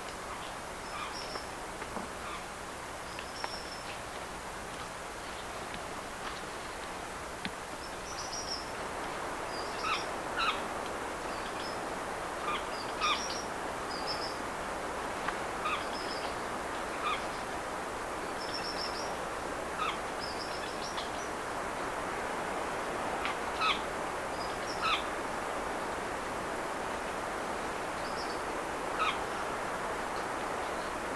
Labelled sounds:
Fuertes's Parrot (Hapalopsittaca fuertesi)
- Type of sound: call